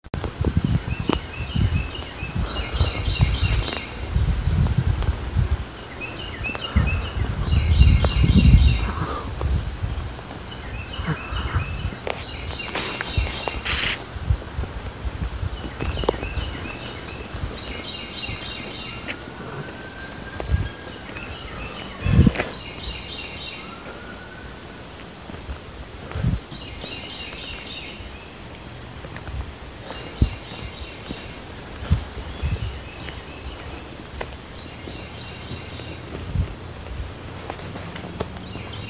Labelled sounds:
Carolina Wren (Thryothorus ludovicianus)
- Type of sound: song
- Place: Highland Falls, Orange County, New York, United States
- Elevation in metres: 40
- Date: 2023-07-01 16:17